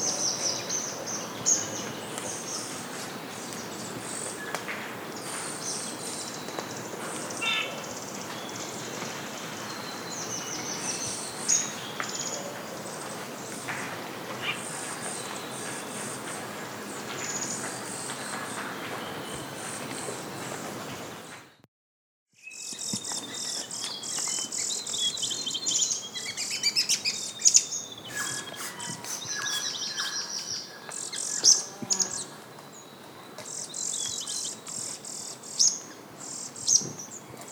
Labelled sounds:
Whitehead (Mohoua albicilla)